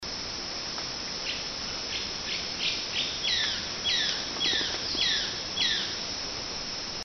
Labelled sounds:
Ochre-bellied Flycatcher (Mionectes oleagineus)
- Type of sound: song
- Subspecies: oleagineus
- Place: Bosque de los Carpinteros - San Jorge/Morelia, Caquetá, Colombia
- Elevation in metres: 260
- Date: 2021-03-14 13:00